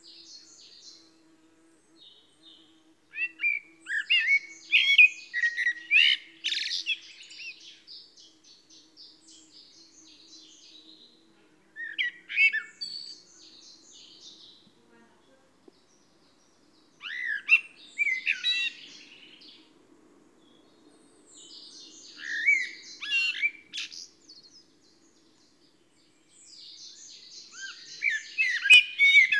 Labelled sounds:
Common Blackbird (Turdus merula)
- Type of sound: song